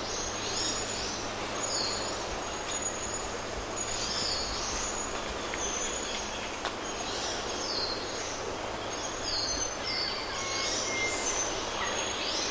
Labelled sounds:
Philippine Megapode (Megapodius cumingii)